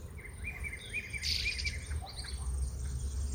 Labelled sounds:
Small-billed Elaenia (Elaenia parvirostris)
- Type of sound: call
- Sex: female, male
- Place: Near Eclusa, Capão do Leão, Rio Grande do Sul, Brazil
- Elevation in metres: 10
- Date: 2019-10-10 09:30
- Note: Response to playback of the song. Two birds involved (probably a male and a female). The song was not emitted, apparently, because the birds were already paired. However, whenever they encountered themselves real close (same branch, within a few centimeters), they would emit this voice. In restinga forest